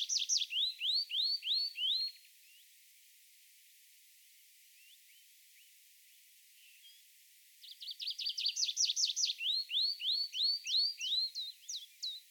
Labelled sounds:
Tree Pipit (Anthus trivialis)